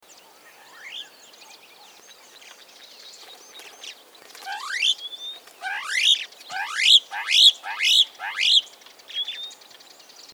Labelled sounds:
Fischer's Starling (Lamprotornis fischeri)
- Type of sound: call
- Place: Road past Engikaret, Monduli, Arusha Region, Tanzania
- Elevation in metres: 1400
- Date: 2017-11-12 07:39
- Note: Near a nest under construction